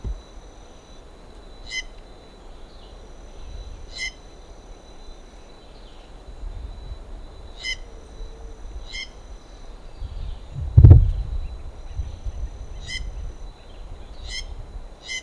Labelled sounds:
Green Jay (Cyanocorax luxuosus)
- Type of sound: call
- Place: Cayo, Mountain Pine Ridge Forest Reserve, Belize
- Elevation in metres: 470
- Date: 2016-05-13 07:30
- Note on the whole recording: Roadside scrub in sparse pine forest. Some wind noise. Field Number: BZ2016 JRS 093